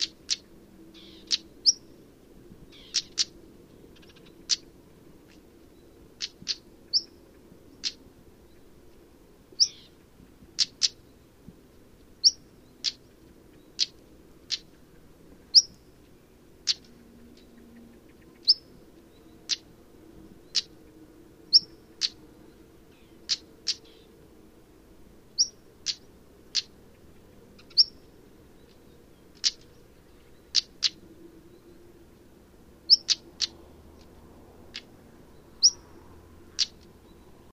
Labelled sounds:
European Stonechat (Saxicola rubicola)
- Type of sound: call